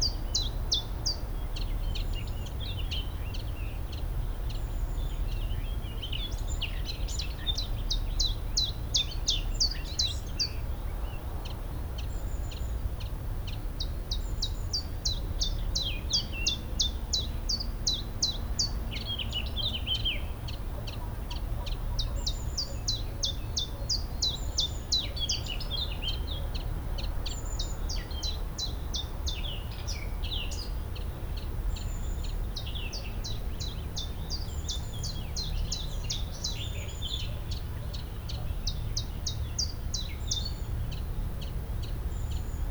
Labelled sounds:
Common Chiffchaff (Phylloscopus collybita)
- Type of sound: song